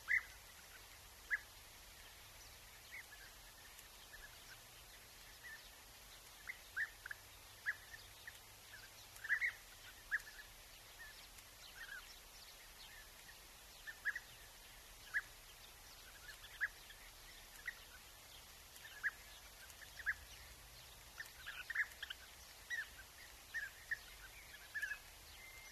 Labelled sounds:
European Bee-eater (Merops apiaster)